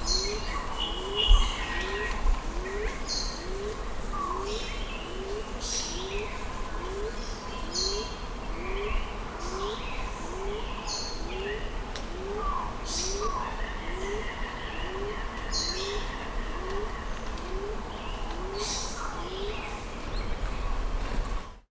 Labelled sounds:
Grey-fronted Quail-Dove (Geotrygon caniceps)
- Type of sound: song